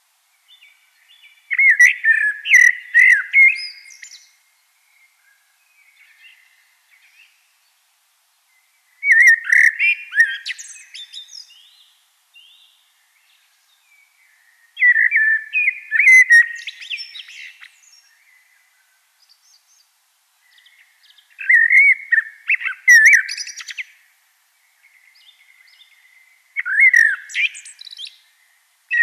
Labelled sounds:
Common Blackbird (Turdus merula)
- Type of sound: song